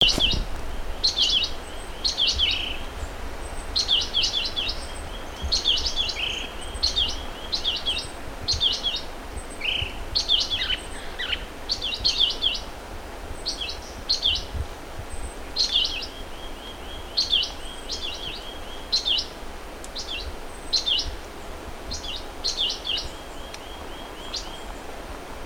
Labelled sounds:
Rose-breasted Chat (Granatellus pelzelni)
- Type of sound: call
- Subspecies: paraensis
- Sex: female
- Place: Reserva Biologica do Gurupi, Brazil
- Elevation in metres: 190
- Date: 2017-12-08 06:30